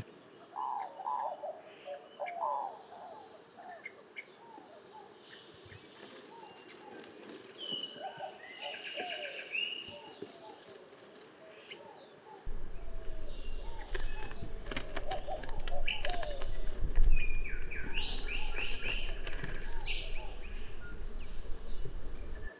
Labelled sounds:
Inca Dove (Columbina inca)